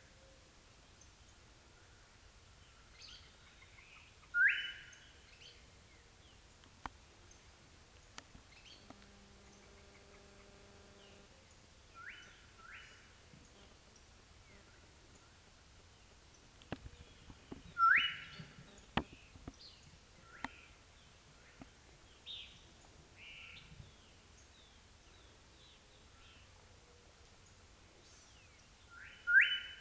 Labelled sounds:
Pale-browed Tinamou (Crypturellus transfasciatus)
- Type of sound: call